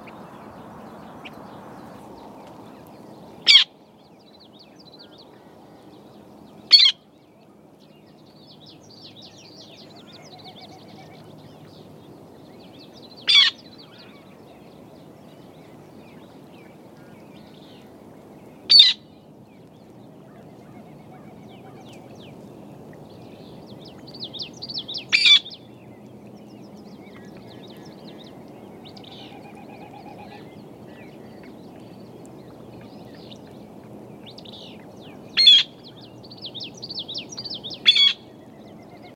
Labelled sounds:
Virginia Rail (Rallus limicola)
- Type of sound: alarm call